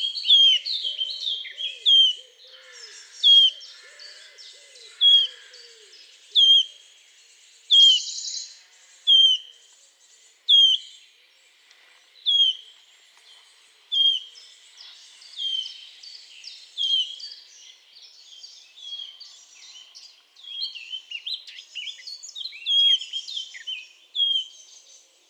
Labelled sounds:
Wood Warbler (Phylloscopus sibilatrix)